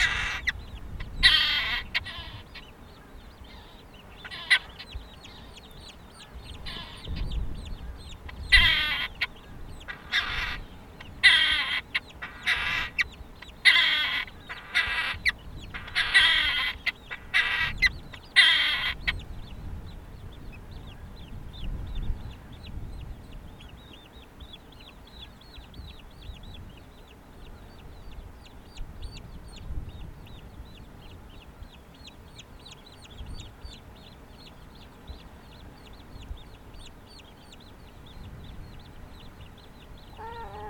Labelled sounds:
European Storm Petrel (Hydrobates pelagicus)